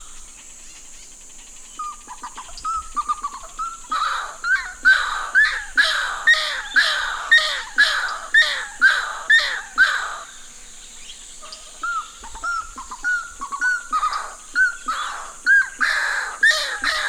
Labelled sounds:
Pale-vented Bush-hen (Amaurornis moluccana)
- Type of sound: song
- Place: Biboohra, Mareeba Shire, Queensland, Australia
- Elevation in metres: 380
- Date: 2013-01-13 07:00